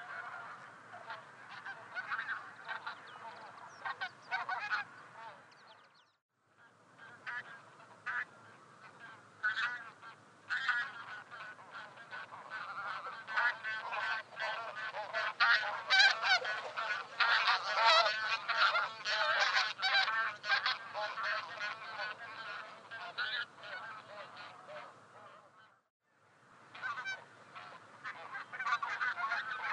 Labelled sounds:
Taiga Bean Goose (Anser fabalis)
- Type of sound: call